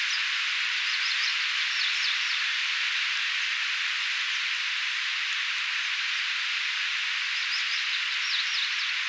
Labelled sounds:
Olive-backed Pipit (Anthus hodgsoni)
- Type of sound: song
- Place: Baikal Ringing Station, Tankhoy, Irkutsk, Russian Federation
- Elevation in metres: 440
- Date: 2018-05-19 05:49